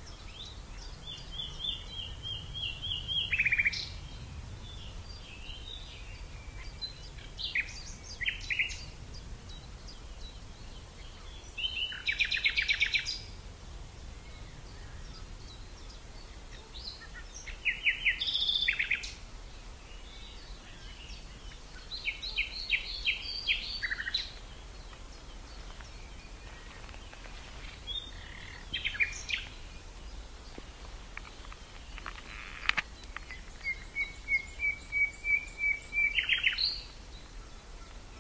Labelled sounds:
Common Nightingale (Luscinia megarhynchos)
- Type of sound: song